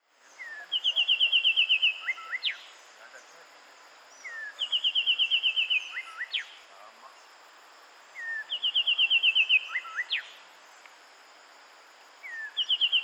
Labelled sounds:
Grey-capped Warbler (Eminia lepida)
- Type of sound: song
- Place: Teza Tea Plantation (Kibira NP headquarters), Muramvya, Burundi
- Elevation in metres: 2100
- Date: 2019-07-14 13:30